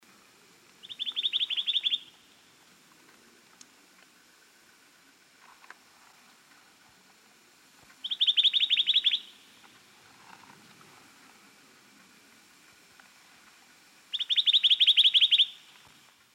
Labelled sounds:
Juniper Titmouse (Baeolophus ridgwayi)
- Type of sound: song
- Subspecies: zaleptus
- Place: Hunter Mountain, Death Valley National Park, Inyo County, United States
- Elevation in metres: 2200
- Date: 1995-05-12